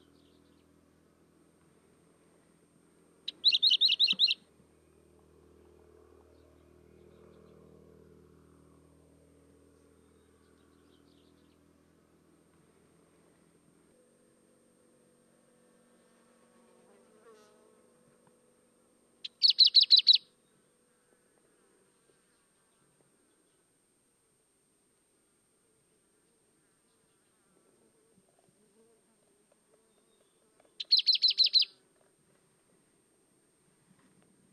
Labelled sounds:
Sulphur-bellied Warbler (Phylloscopus griseolus)
- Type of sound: song